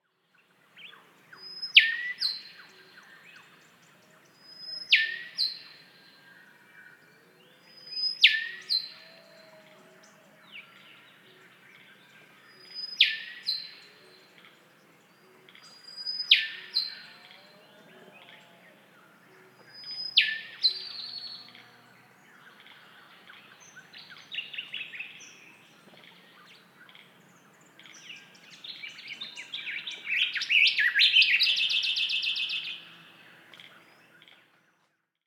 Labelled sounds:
Rufous Whistler (Pachycephala rufiventris)
- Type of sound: song
- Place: Dunn's Swamp, Wollemi National Park, New South Wales, Australia
- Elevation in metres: 650
- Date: 2016-10-24 08:00